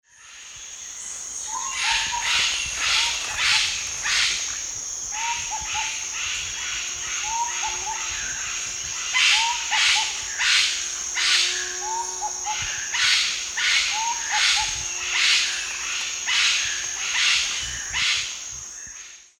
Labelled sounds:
Blue-headed Parrot (Pionus menstruus)
- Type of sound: call, calls
- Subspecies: rubrigularis
- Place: Esmeraldas: San Miguel, Río Cayapas, Ecuador
- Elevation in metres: 70